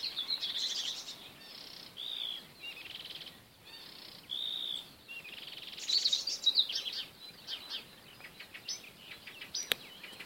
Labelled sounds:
Marsh Warbler (Acrocephalus palustris)
- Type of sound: song